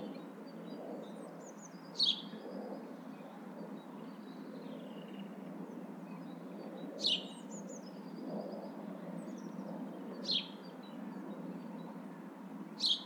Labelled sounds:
House Sparrow (Passer domesticus)
- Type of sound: call